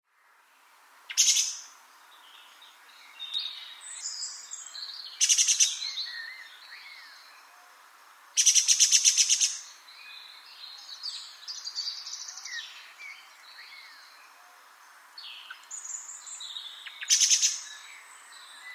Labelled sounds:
Song Thrush (Turdus philomelos)
- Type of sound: alarm call, call
- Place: Clingendael Sterrebos e.o, Wassenaar, ZH, Netherlands
- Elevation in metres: 0
- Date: 2013-05-30 22:05
- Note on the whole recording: Pre-roost chattering. Not real alarm. [52.099, 4.334]